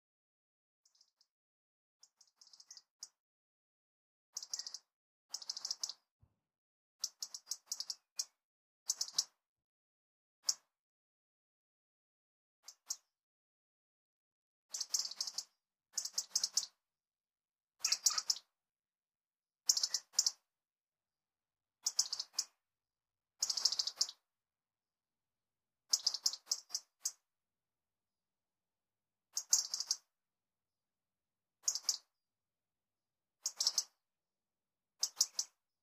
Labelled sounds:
European Robin (Erithacus rubecula)
- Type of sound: alarm call
- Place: Seaton Delaval, Northumberland, United Kingdom
- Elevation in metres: 35
- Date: 2010-10-24 15:30